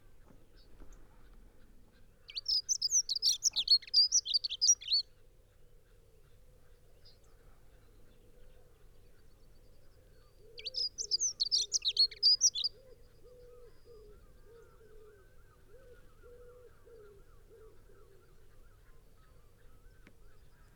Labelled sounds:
Dunnock (Prunella modularis)
- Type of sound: song
- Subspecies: occidentalis
- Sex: male
- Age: adult
- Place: Ryedale District, (near Helperthorpe), North Yorkshire, England, United Kingdom
- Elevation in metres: 80
- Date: 2021-03-06 07:13